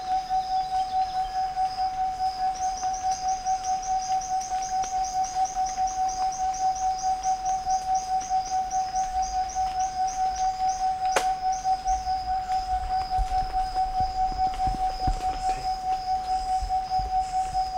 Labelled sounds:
Piping Bellbird (Ornorectes cristatus)
- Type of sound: song